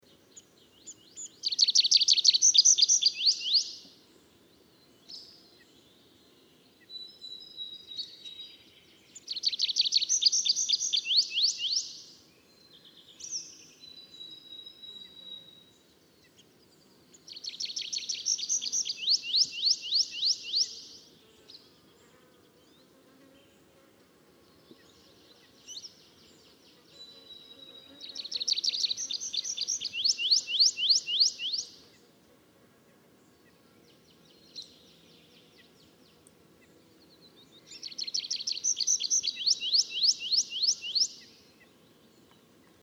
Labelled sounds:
Tree Pipit (Anthus trivialis)
- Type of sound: song
- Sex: male
- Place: Svartåvallen, Hamra NP, Ljusdal Municipality, Gävleborgs län, Sweden
- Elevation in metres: 420
- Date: 2021-06-07 13:21
- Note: Telinga Pro X + MixPre 3 mkII